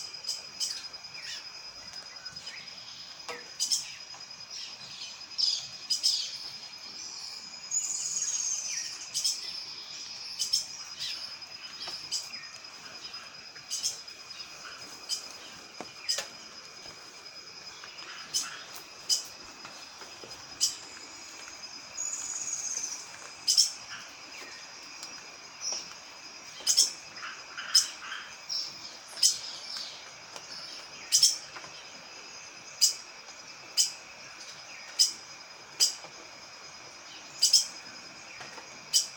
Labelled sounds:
Blue-black Grosbeak (Cyanoloxia cyanoides)
- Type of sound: call